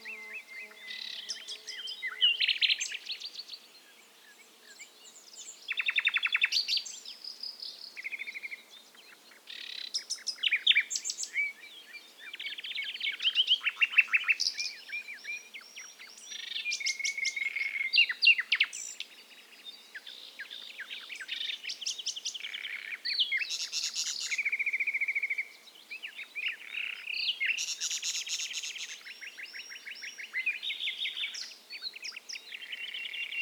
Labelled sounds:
Common Nightingale (Luscinia megarhynchos)
- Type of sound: song